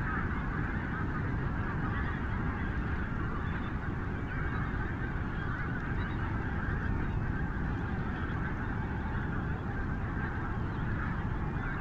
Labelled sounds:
Pink-footed Goose (Anser brachyrhynchus)